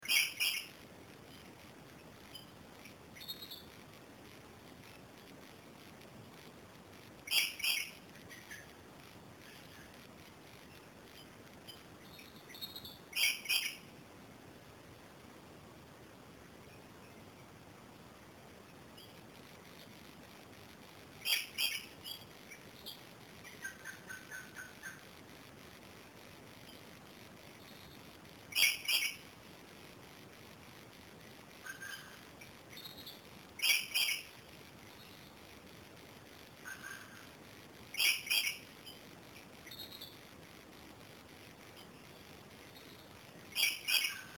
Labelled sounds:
Grey Currawong (Strepera versicolor)
- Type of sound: call
- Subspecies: versicolor
- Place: Cowes, Victoria, Australia
- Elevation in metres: 50
- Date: 2013-09-14 06:00
- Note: A bird calling at dawn